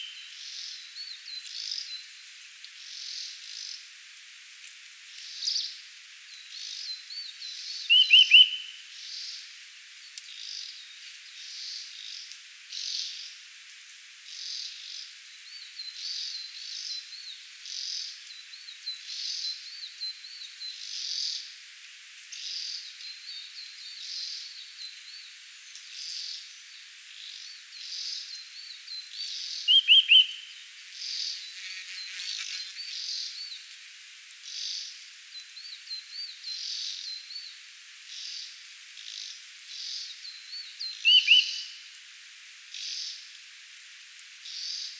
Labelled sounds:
Taiga Flycatcher (Ficedula albicilla)
- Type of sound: call
- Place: Baikal Ringing Station, Tankhoy, Irkutsk, Russian Federation
- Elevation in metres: 440
- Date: 2018-05-30 15:37